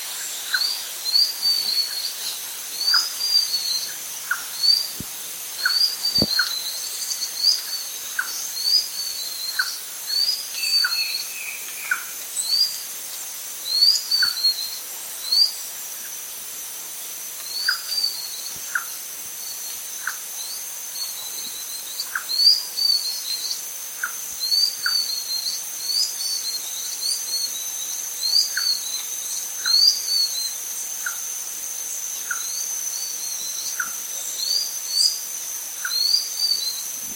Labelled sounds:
Brown-capped Tyrannulet (Ornithion brunneicapillus)
- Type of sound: song